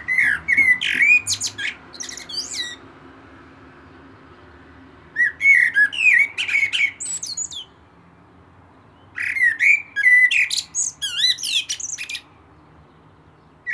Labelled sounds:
Common Blackbird (Turdus merula)
- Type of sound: song